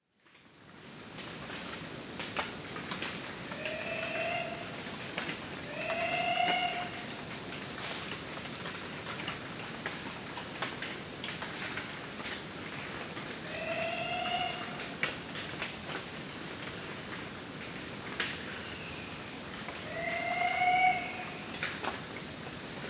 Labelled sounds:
Australian Boobook (Ninox boobook)
- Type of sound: call
- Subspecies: lurida
- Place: Wooroonooran, Tablelands Regional, Queensland, Australia
- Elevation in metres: 750
- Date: 2018-08-24 21:00
- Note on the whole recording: Braying call